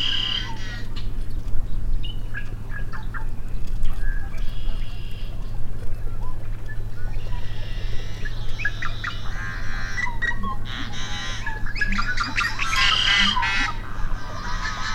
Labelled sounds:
Yellow-headed Blackbird (Xanthocephalus xanthocephalus)
- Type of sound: song